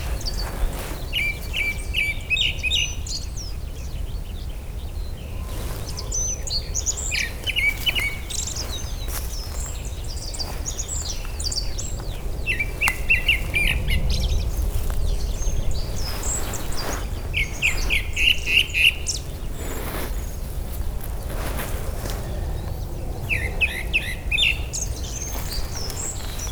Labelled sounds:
Grey-backed Thrush (Turdus hortulorum)
- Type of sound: song